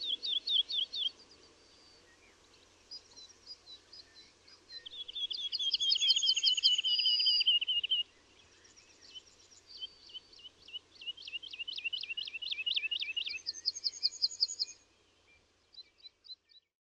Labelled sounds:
Woodlark (Lullula arborea)
- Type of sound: song